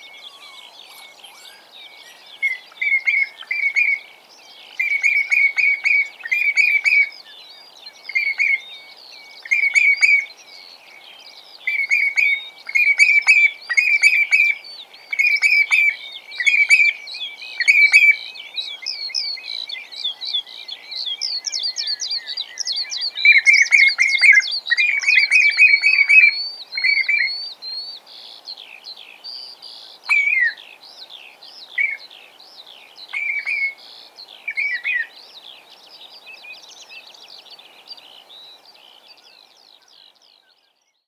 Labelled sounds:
Common Redshank (Tringa totanus)
- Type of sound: song